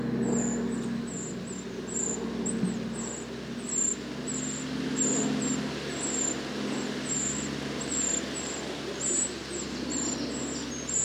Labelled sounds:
Short-toed Treecreeper (Certhia brachydactyla)
- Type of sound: begging call, call
- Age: adult, juvenile
- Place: Rochefort-en-Yvelines, Yvelines, Île-de-France, France
- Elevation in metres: 140
- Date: 2014-06-22 17:00
- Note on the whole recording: 3 recently fledged juveniles